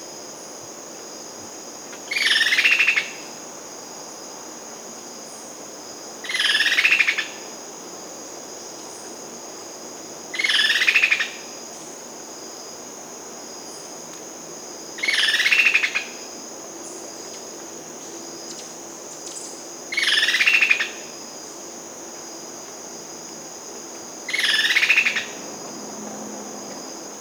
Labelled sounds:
Buff-throated Foliage-gleaner (Automolus ochrolaemus)
- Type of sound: song